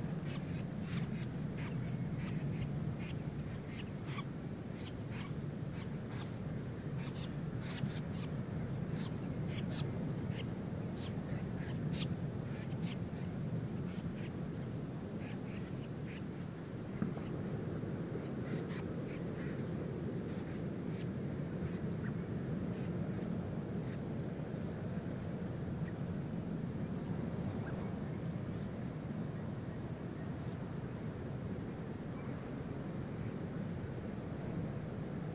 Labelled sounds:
Redwing (Turdus iliacus)
- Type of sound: nocturnal flight call